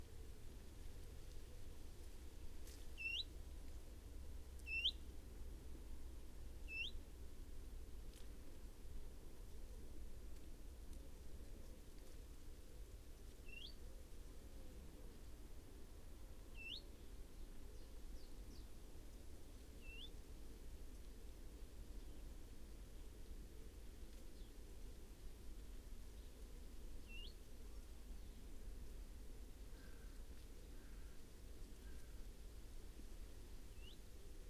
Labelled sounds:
Willow Warbler (Phylloscopus trochilus)
- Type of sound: call
- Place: Ryedale District (near West Heslerton), North Yorkshire, England, United Kingdom
- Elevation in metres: 150
- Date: 2017-08-16 07:04